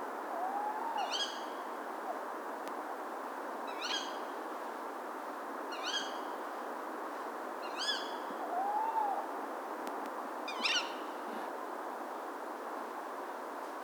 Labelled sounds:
Tawny Owl (Strix aluco)